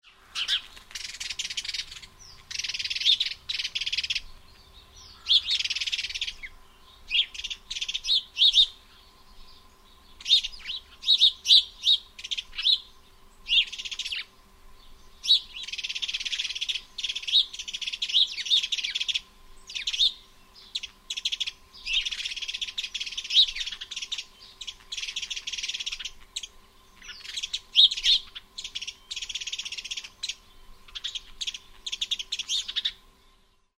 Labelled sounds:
House Sparrow (Passer domesticus)
- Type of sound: call
- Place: Kewstoke, North Somerset, England, United Kingdom
- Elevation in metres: 10
- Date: 2012-05-20 06:00